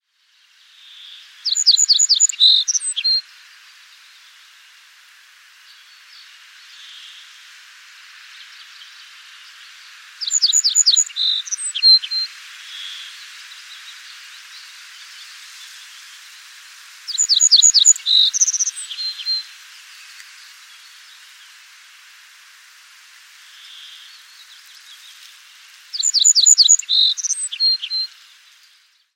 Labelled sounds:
Little Bunting (Emberiza pusilla)
- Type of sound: song
- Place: Kolari, Tunturi Lapland, Lapland, Finland
- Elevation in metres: 180
- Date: 2017-06-18 06:00